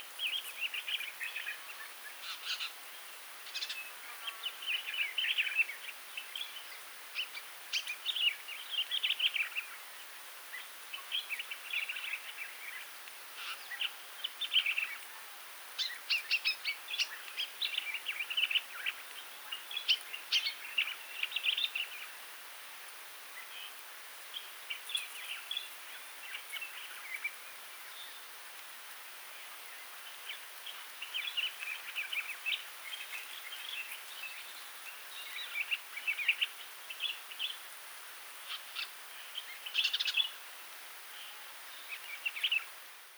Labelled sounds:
Whistling Cisticola (Cisticola lateralis)